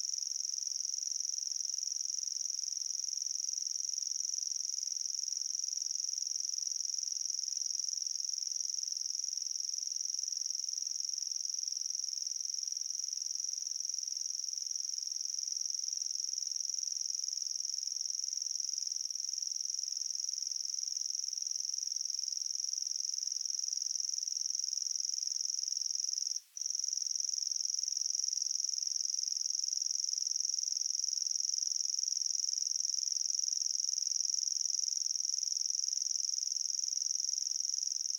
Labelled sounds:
Common Grasshopper Warbler (Locustella naevia)
- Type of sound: song